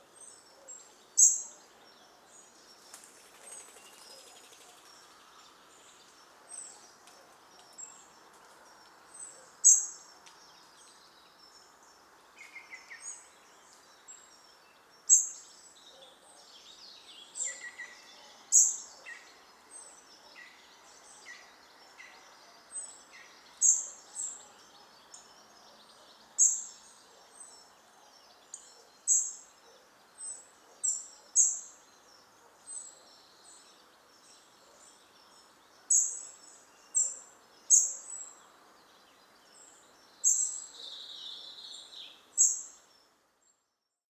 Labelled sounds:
European Robin (Erithacus rubecula)
- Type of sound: call